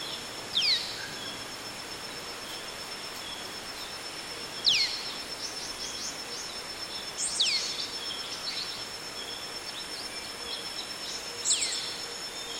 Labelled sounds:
Asian Glossy Starling (Aplonis panayensis)
- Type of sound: call
- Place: Tabin Wildlife Preserve, Lahad Datu, Sabah, Malaysia
- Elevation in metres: 280
- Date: 2013-08-24 07:00